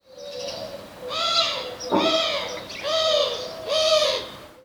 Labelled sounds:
Eurasian Collared Dove (Streptopelia decaocto)
- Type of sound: flight call
- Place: Santa Maria, Mato Santo Espírito(near Tavira), Tavira, Faro, Portugal
- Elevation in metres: 30
- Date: 2020-03-12 07:42